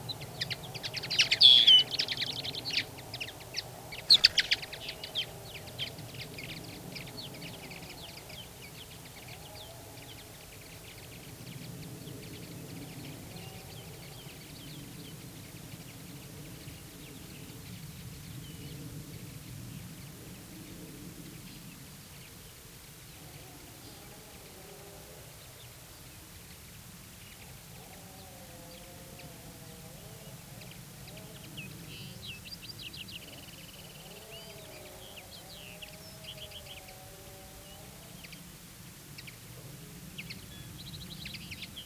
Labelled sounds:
Common Linnet (Linaria cannabina)
- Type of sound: song